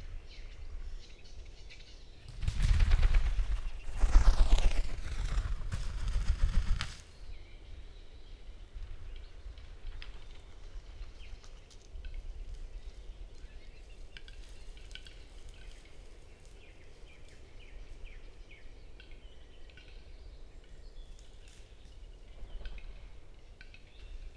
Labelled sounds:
Western Capercaillie (Tetrao urogallus)
- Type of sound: song